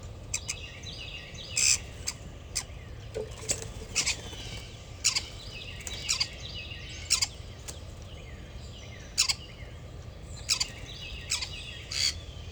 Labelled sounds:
Common Starling (Sturnus vulgaris)
- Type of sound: call
- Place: Hendrix Habitat - Fairview, Williamson County, Tennessee, United States
- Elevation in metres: 260
- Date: 2019-03-25 09:00
- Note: Recorded on: iPhone XS Max European Starling on feeder. Carolina wren in background